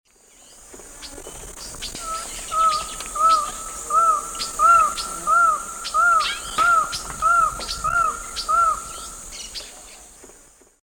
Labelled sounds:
Slaty-backed Forest Falcon (Micrastur mirandollei)
- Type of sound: song
- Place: Orellana: 'Yuturi Lodge', s-bank Río Napo, Ecuador
- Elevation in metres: 220